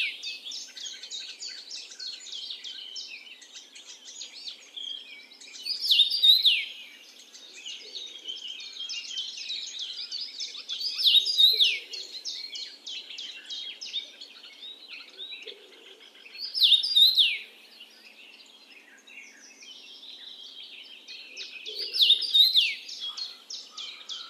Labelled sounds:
Common Rosefinch (Carpodacus erythrinus)
- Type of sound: song